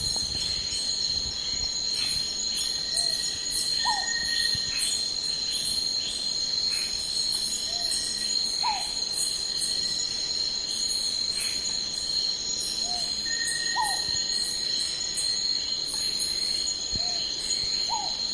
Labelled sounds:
Luzon Hawk-Owl (Ninox philippensis)
- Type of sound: song